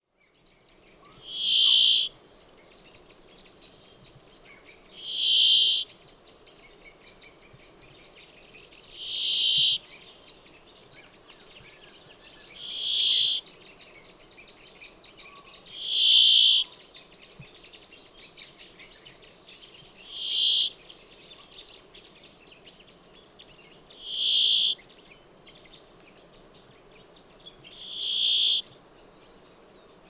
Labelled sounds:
Brambling (Fringilla montifringilla)
- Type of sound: song
- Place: Stensjön, Bjuråker, Hälsingland, Sweden
- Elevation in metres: 340
- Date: 2020-05-22 06:39